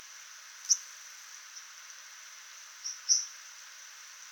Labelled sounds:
White-throated Dipper (Cinclus cinclus)
- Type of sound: flight call
- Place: Menétrux-en-Joux, Jura, Bourgogne-Franche-Comté, France
- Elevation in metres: 650
- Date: 2022-01-29 17:00